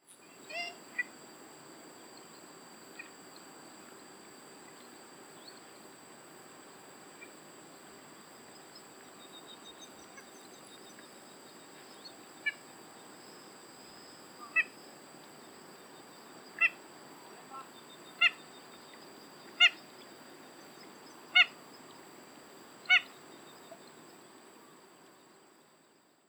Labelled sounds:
Grey-headed Swamphen (Porphyrio poliocephalus)
- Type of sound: begging call
- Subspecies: viridis
- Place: That Luang (south), Vientiane Prefecture, Laos
- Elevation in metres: 170
- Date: 2020-07-27 08:45
- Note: First call is definitely this species, not sure about subsequent calls?